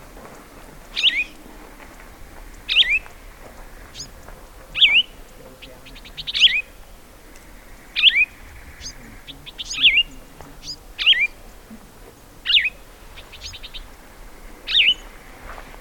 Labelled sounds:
Grey Vireo (Vireo vicinior)
- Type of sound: song
- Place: Bob's Gap, Los Angeles County, California, United States
- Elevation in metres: 1200
- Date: 2018-04-14 8:16
- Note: Recorded in mixed Joshua Tree/juniper/desert scrub on the south side of Bob's Gap. This species formerly bred in this area; the last record was in 1992. This is at the extreme northwestern edge of its range. Uploaded primarily for documentation. Equipment: Sony PCM-M10 recorder and a Sennheiser ME67 microphone